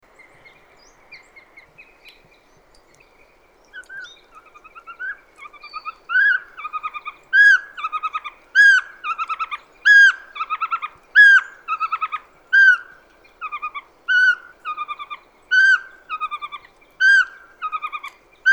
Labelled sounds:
Eurasian Pygmy Owl (Glaucidium passerinum)
- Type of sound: song
- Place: Bütgenbach, Liège, Belgium
- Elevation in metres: 600
- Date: 2015-03-22